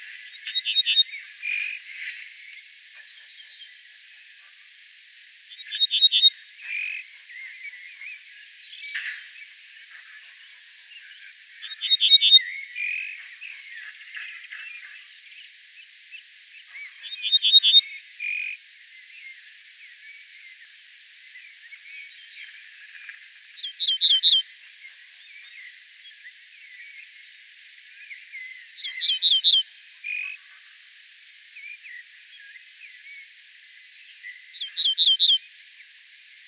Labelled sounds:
Ortolan Bunting (Emberiza hortulana)
- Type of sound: song
- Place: Tsodoreti, Mtskheta-Mtianeti, Georgia
- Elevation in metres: 1000
- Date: 2019-06-05 20:00